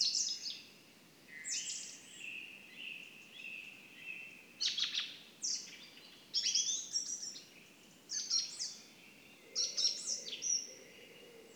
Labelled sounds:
Song Thrush (Turdus philomelos)
- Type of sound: song